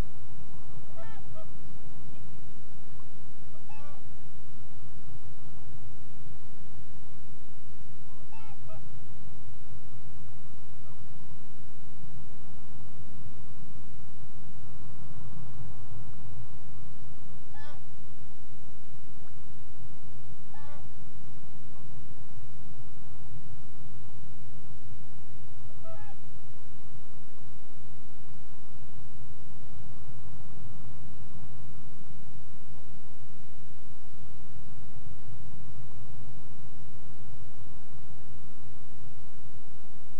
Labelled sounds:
Whooper Swan (Cygnus cygnus)
- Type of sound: nocturnal flight call